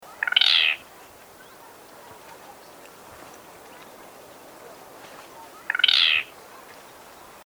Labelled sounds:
Red-naped Bushshrike (Laniarius ruficeps)
- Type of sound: song?
- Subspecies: rufinuchalis
- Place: Filtu area, Oromia, Ethiopia
- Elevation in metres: 1400
- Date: 2015-12-18